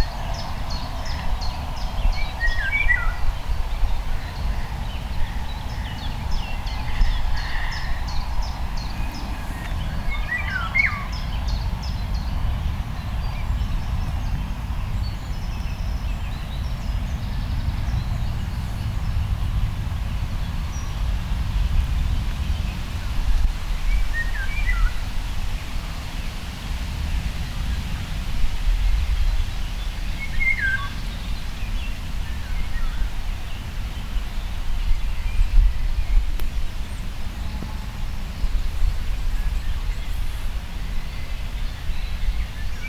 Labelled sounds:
Eurasian Golden Oriole (Oriolus oriolus)
- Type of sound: song